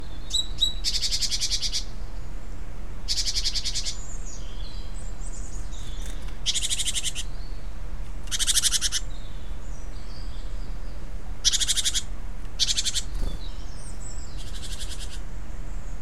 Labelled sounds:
Great Tit (Parus major)
- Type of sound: call
- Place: Saint-Vincent, Valle d'Aosta, Italy
- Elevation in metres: 600
- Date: 2020-11-03 07:13